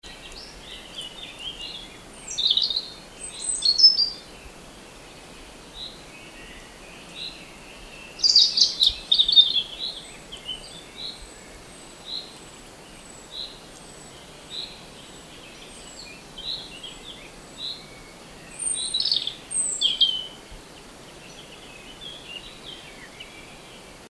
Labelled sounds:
European Robin (Erithacus rubecula)
- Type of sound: song
- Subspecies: rubecula
- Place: Domaine du Rey, Lignairolles, France
- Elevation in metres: 300
- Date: 2011-05-09